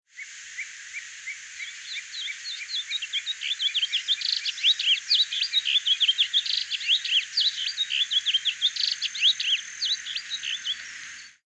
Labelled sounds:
Olive-crowned Yellowthroat (Geothlypis semiflava)
- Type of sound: song
- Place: El Tigre fields near La Selva bioloigical station, Heredia, Costa Rica
- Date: 2010-03-15 08:00